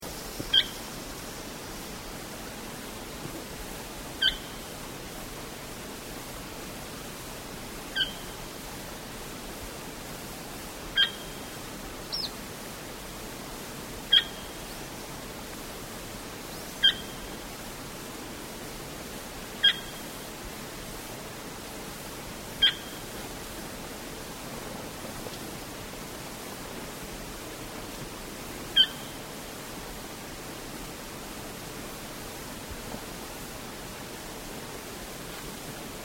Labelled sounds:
Zimmer's Tapaculo (Scytalopus zimmeri)
- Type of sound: call
- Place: Cerro Alto de Minas (camp), Tariquia, Tarija, Bolivia
- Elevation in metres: 3050
- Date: 1992-10-17 6:05